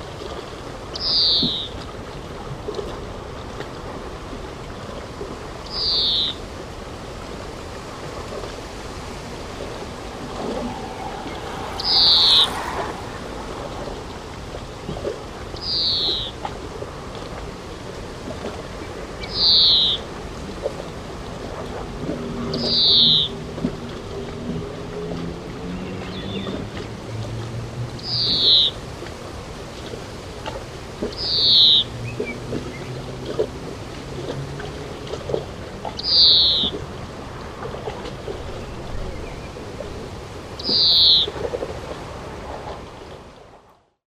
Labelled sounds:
European Greenfinch (Chloris chloris)
- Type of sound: call